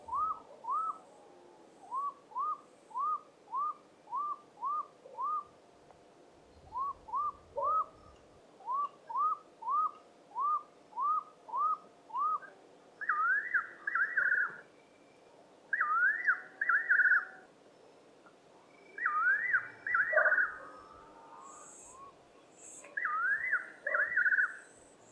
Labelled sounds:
Fiery-necked Nightjar (Caprimulgus pectoralis)
- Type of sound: call, song
- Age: adult
- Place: 12 Willeton Road (near Makhanda), Western District, Eastern Cape, South Africa
- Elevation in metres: 600
- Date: 2021-06-23 21:00
- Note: In this soundclip, the nightjar starts off with the unusual 'wook-wook-wook' call before starting the iconic song. The 'wook' call went on for at least 2 minutes before I started recording. Recorded in the early evening from some trees in a suburban garden in mid winter